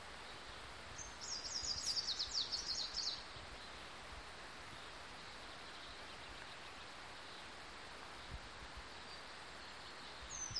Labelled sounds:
Greenish Warbler (Phylloscopus trochiloides)
- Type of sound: song
- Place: Vítkovice, Semily District, Liberec Region, Czech Republic
- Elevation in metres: 900
- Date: 2016-06-21 10:30